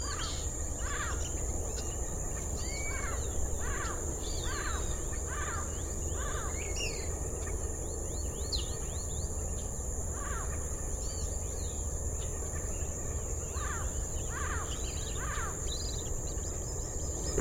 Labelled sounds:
Yellow-headed Amazon (Amazona oratrix)
- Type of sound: call
- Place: Cosoleacaque, Veracruz, Mexico
- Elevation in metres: 10
- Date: 2016-08-18 08:00